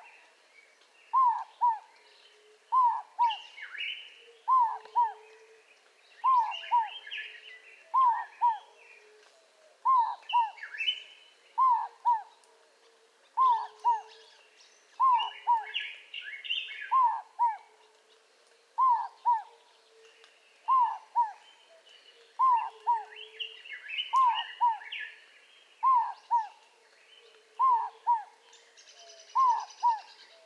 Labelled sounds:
Inca Dove (Columbina inca)
- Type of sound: song